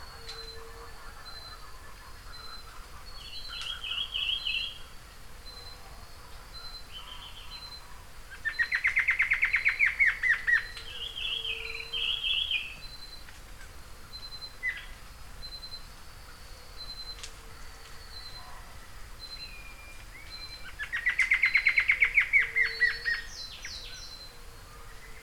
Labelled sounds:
Large-billed Antwren (Herpsilochmus longirostris)
- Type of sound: song